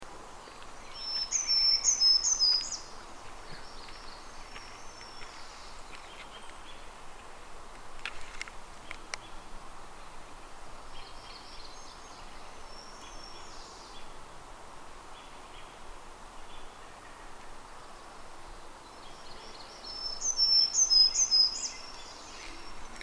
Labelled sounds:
Townsend's Warbler (Setophaga townsendi)
- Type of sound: song
- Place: Broom Hill, Sooke, Vancouver Island, BC, Canada
- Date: 2013-04-25 12:27